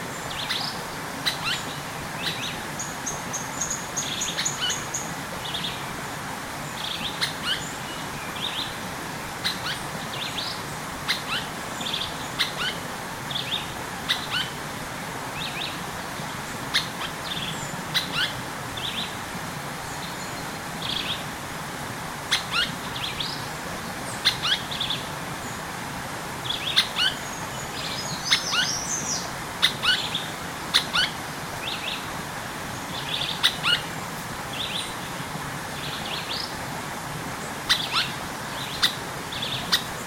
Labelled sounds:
White-eyed Foliage-gleaner (Automolus leucophthalmus)
- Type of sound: call
- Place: PP Urugua-i, Misiones, Argentina
- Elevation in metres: 320
- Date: 2018-12-02 11:00